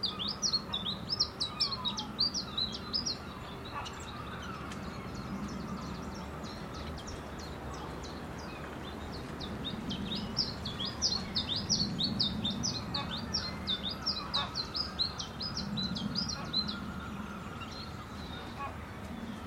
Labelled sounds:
Common Chiffchaff (Phylloscopus collybita)
- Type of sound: song